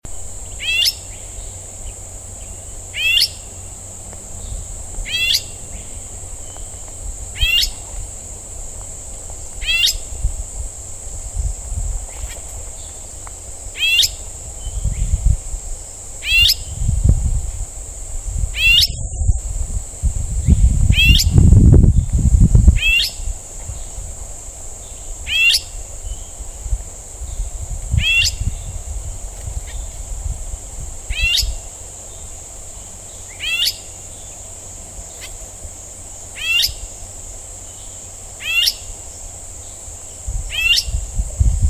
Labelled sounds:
Olive Bulbul (Iole viridescens)
- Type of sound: call
- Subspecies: cinnamomeoventris
- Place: Khlong Na Kha Wildlife Sanctuary, Tambon Kapoe, Amphoe Kapoe, Chang Wat Ranong, Thailand
- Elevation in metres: 30
- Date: 2013-02-26 14:30